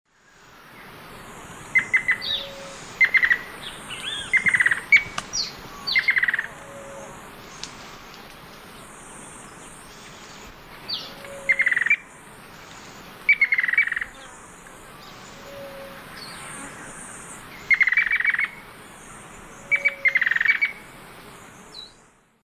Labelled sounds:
Black-and-white Antbird (Myrmochanes hemileucus)
- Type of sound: duet, song
- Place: Orellana: river island at Añangu, Ecuador
- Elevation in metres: 220